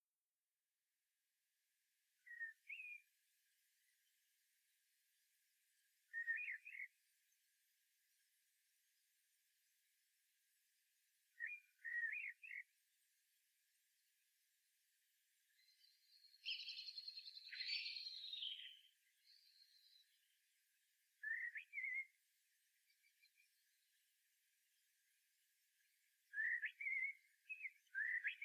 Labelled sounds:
Common Blackbird (Turdus merula)
- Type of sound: song
- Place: Essen-Werden, Ruhrgebiet, Nordrhein-Westfalen, Germany
- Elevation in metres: 90
- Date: 2017-02-04 07:02
- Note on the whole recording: Same individual as 01/01/2016! Starting with low verses and turn into louder ones